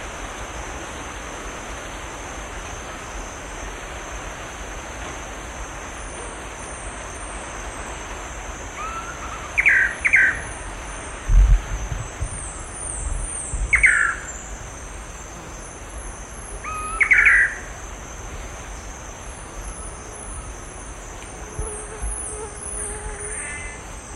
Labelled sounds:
Blue-backed Manakin (Chiroxiphia pareola)
- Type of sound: song